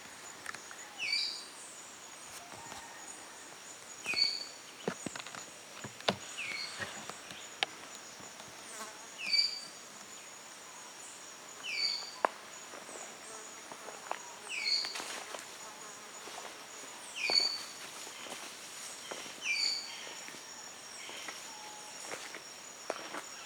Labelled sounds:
White-chinned Thrush (Turdus aurantius)
- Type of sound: call
- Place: Ecclesdown Road, Portland Parish, Jamaica
- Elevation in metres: 140
- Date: 2018-07-13 08:00